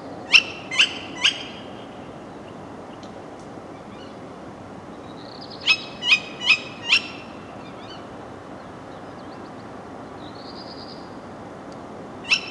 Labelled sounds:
Tawny Owl (Strix aluco)
- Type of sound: call